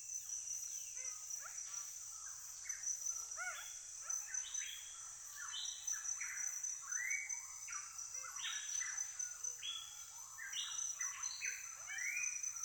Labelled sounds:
Red Bird-of-paradise (Paradisaea rubra)
- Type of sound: song